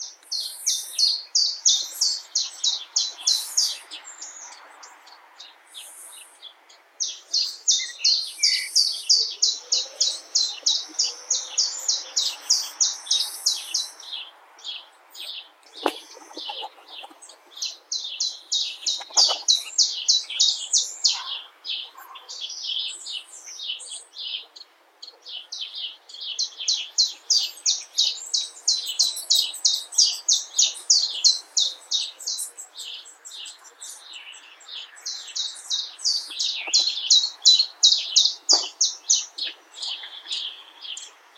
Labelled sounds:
Common Chiffchaff (Phylloscopus collybita)